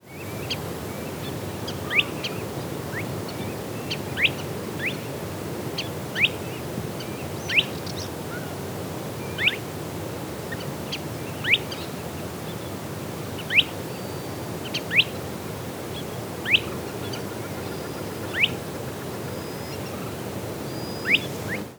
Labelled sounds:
Kentish Plover (Charadrius alexandrinus)
- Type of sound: alarm call, call
- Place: Salgados do Fialho (ETAR de Faro), Faro District, Portugal
- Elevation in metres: 0
- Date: 2023-04-28 08:08